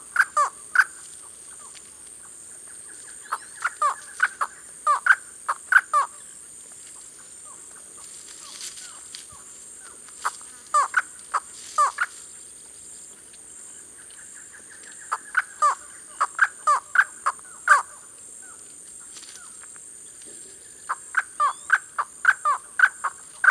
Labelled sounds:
Manu Antbird (Cercomacra manu)